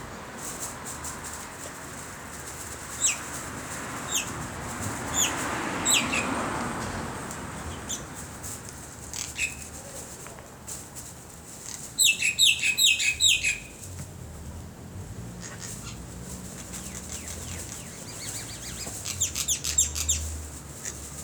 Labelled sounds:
Australian White Ibis (Threskiornis molucca)
- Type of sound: call